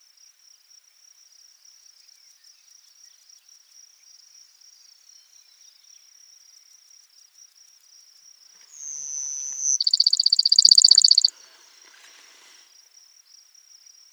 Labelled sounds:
Brewer's Sparrow (Spizella breweri)
- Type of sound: song